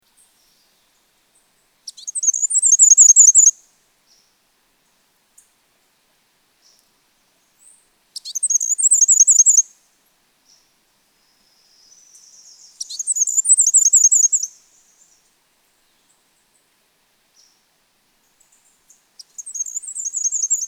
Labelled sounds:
Mountain Wren (Troglodytes solstitialis)
- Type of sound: song
- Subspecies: solstitialis
- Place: Chinapintza, Cordillera del Condor, Zamora-Chinchipe, Ecuador
- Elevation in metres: 1800
- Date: 2012-04-07 15:10
- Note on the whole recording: natural song from a bird near the top of semi-stunted forest not far below the ridge of the Cordillera del Condor